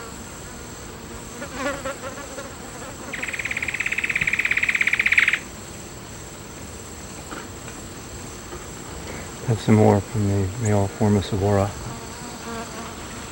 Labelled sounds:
Rusty-backed Antwren (Formicivora rufa)
- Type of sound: song